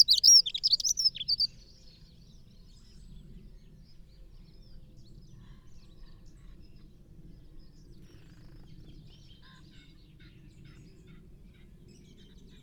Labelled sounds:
Dunnock (Prunella modularis)
- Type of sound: song
- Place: Ryedale District (near Helperthorpe), North Yorkshire, England, United Kingdom
- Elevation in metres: 80
- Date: 2018-02-18 05:54